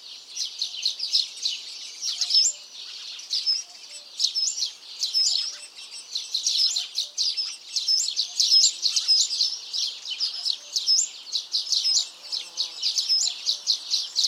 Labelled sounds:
Spanish Sparrow (Passer hispaniolensis)